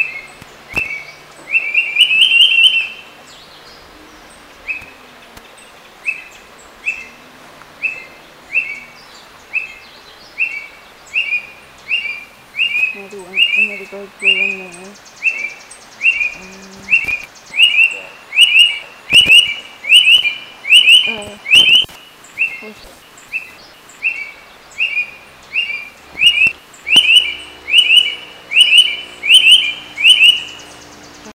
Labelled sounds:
Bright-rumped Attila (Attila spadiceus)
- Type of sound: song